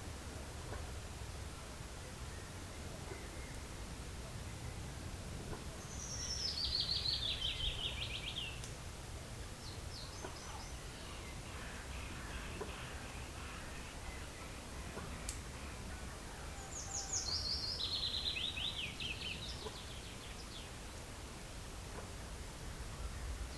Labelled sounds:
Willow Warbler (Phylloscopus trochilus)
- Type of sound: song